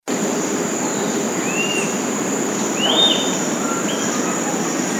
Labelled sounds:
Zimmer's Flatbill (Tolmomyias assimilis)
- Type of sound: song
- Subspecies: obscuriceps
- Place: Sucumbíos: Garzacocha, Ecuador
- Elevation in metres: 190
- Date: 2007-10-06